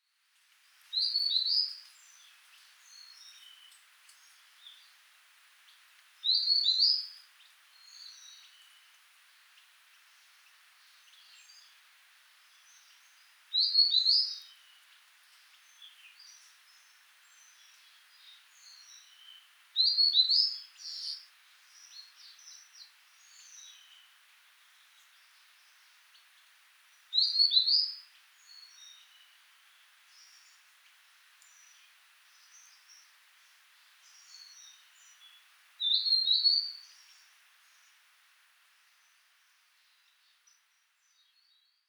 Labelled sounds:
Grey-headed Canary-flycatcher (Culicicapa ceylonensis)
- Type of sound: song
- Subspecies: calochrysea
- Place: Na Hin Forest, Khammouane Province, Laos
- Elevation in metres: 190
- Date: 2020-11-21 12:30